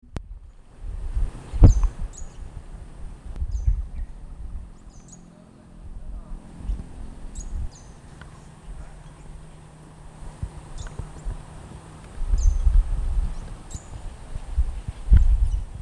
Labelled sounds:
Short-tailed Starling (Aplonis minor)
- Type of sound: call
- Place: Bedugul, Tabanan, Bali, Indonesia
- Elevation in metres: 1400
- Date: 2014-10-27 09:00
- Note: 2 birds, contact calls